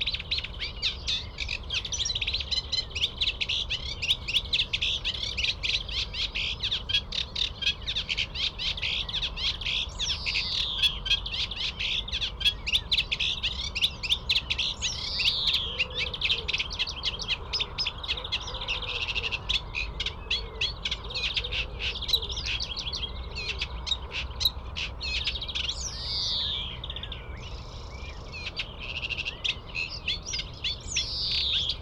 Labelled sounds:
Eurasian Reed Warbler (Acrocephalus scirpaceus)
- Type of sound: song